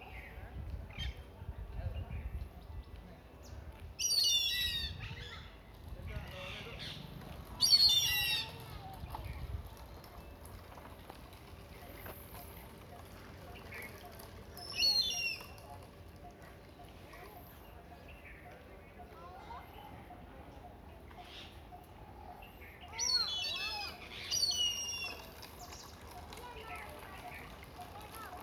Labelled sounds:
Indian Grey Hornbill (Ocyceros birostris)